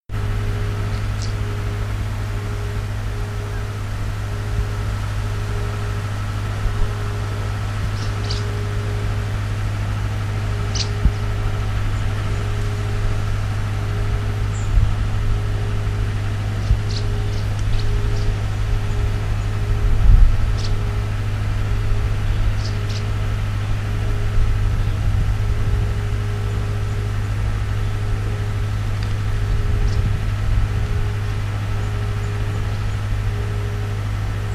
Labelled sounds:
Tree Martin (Petrochelidon nigricans)
- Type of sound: flight call
- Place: Telecom Trail, Apui, Indonesia
- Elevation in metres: 1380
- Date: 2009-09-09 14:00